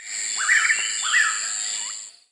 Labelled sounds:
Blue-winged Pitta (Pitta moluccensis)
- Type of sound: call
- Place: KM 16-18, Kaengkrachan NP, Thailand
- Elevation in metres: 380
- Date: 2014-07-25 06:00